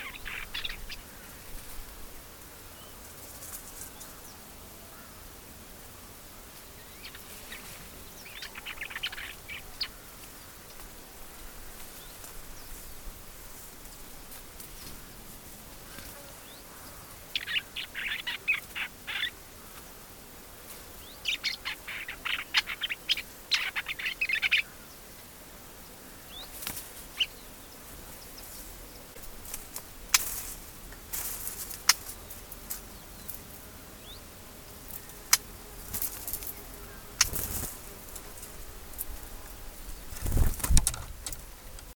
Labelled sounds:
Booted Warbler (Iduna caligata)
- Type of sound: subsong